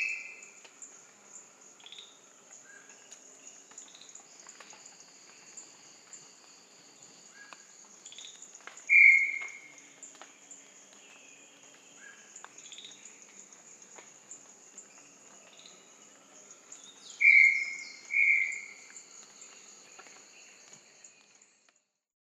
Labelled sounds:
Brown Tinamou (Crypturellus obsoletus)
- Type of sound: song